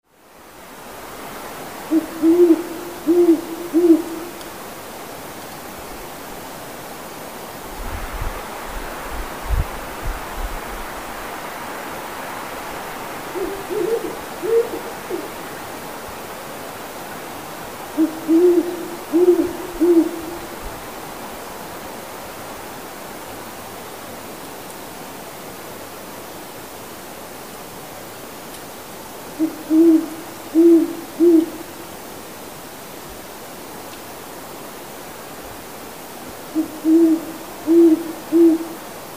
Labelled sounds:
Great Horned Owl (Bubo virginianus)
- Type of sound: call
- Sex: female, male
- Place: Above Utsalady Historic Park, United States
- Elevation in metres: -10
- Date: 2019-01-05 00:30
- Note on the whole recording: Both male and female returned from previous day and at closer range. Heard from 12:30 to 12:43 just above our backyard. Recordings attached. Wind was up just a bit. Increased volume to aid with female calls as she was not as close as the male. Equipment was a Zoom H4N, hand held